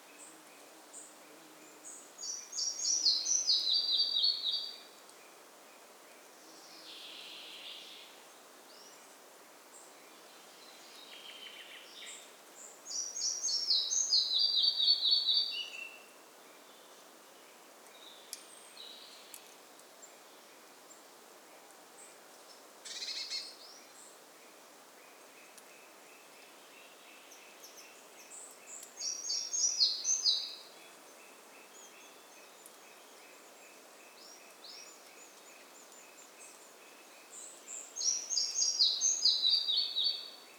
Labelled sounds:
Red-breasted Flycatcher (Ficedula parva)
- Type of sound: song